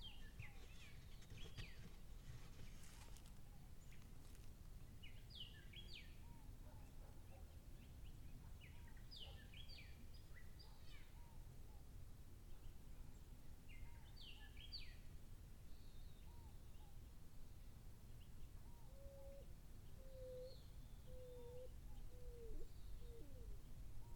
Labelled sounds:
Lesser Roadrunner (Geococcyx velox)
- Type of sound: song